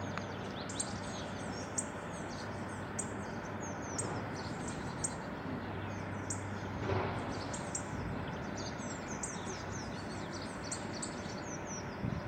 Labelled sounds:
Hawfinch (Coccothraustes coccothraustes)
- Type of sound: call